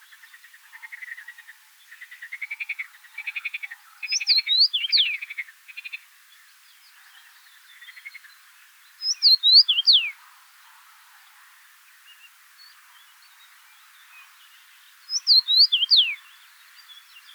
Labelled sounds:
Common Rosefinch (Carpodacus erythrinus)
- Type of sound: song